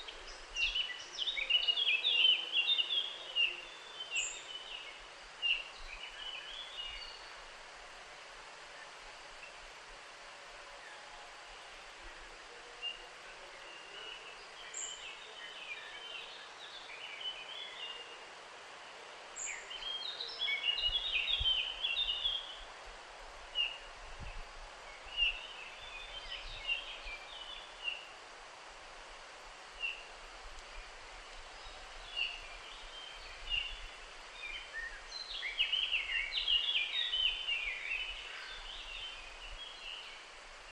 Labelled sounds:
Eurasian Bullfinch (Pyrrhula pyrrhula)
- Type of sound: call